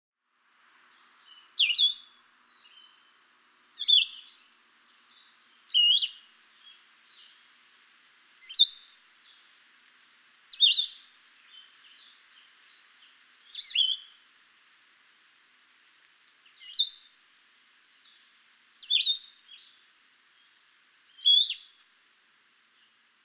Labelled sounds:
Blue-headed Vireo (Vireo solitarius)
- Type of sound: song
- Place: South River (near Lyndhurst), Augusta County, Virginia, United States
- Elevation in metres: 700
- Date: 2017-10-19 10:30
- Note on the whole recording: Spontaneous song of a bird in a small flock of passerines